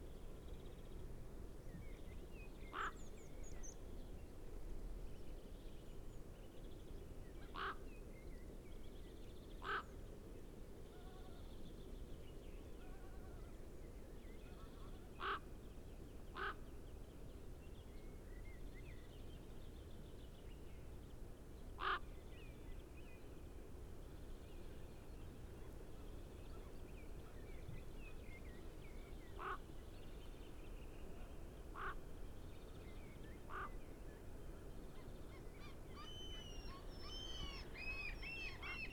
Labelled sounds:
Northern Raven (Corvus corax)
- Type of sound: flight call
- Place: Dervaig, Argyll and Bute, Scotland, United Kingdom
- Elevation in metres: 0
- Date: 2015-05-16 06:52
- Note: Raven flight call ... not filtered ... parabolic